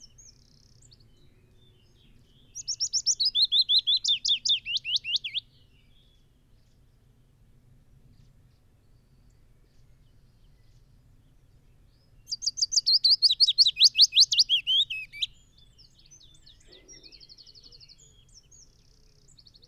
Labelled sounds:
Willow Warbler (Phylloscopus trochilus)
- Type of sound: song